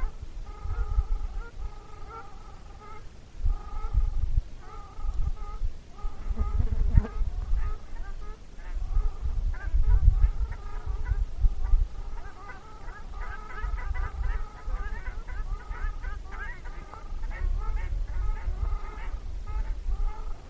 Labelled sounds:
Ruddy Shelduck (Tadorna ferruginea)
- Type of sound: call